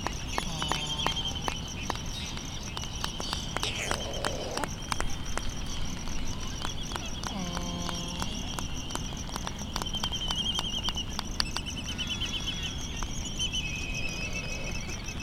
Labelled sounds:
Laysan Albatross (Phoebastria immutabilis)